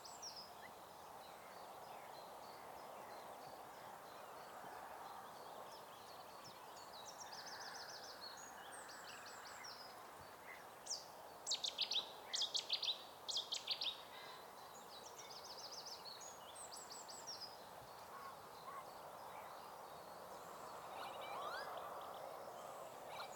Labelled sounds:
Northern Lapwing (Vanellus vanellus)